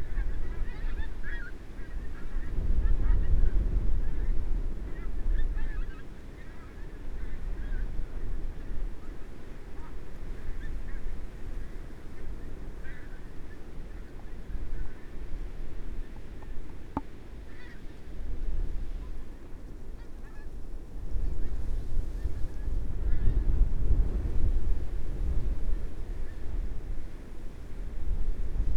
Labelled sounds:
Pink-footed Goose (Anser brachyrhynchus)
- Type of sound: flight call